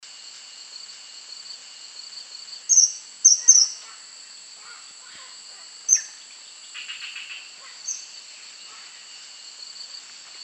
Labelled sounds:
Oriental Dwarf Kingfisher (Ceyx erithaca)
- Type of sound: flight call
- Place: Teupah Selatan, Kabupaten Simeulue, Aceh, Indonesia
- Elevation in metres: 60
- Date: 2019-09-03 09:34